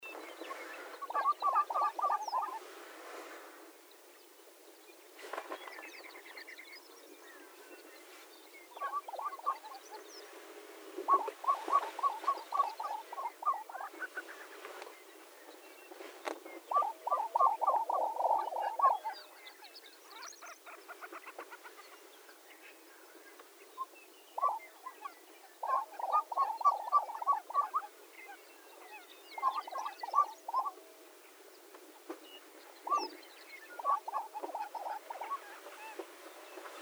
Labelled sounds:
Lesser Prairie Chicken (Tympanuchus pallidicinctus)
- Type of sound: call, song
- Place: Holly, Prowers County, Colorado, United States
- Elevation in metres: 1000
- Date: 2009-04-14 06:00
- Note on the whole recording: Natural lekking sounds from a group of about 7-8 males and 3-5 females (same as in XC216646) in shortgrass prairie. Just light enough to see color predawn. Males performed a lot of strutting maneuvers and short hop-flutters into the air